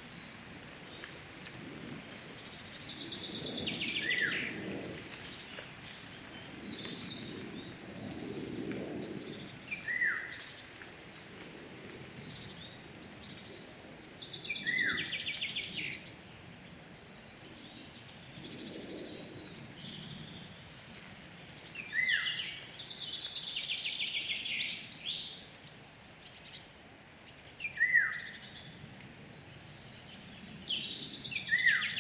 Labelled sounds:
Eurasian Golden Oriole (Oriolus oriolus)
- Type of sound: song